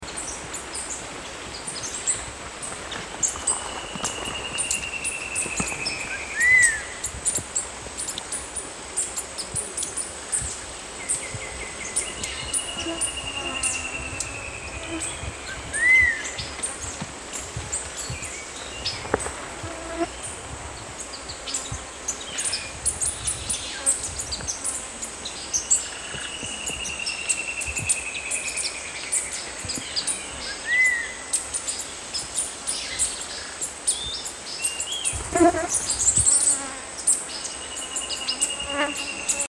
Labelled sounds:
Opal-crowned Tanager (Tangara callophrys)
- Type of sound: flight call
- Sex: female, male
- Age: adult
- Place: Rio Javarí, AM. Reserva Natural Palmarí, Brazil
- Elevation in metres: 80
- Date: 2020-09-24 10:00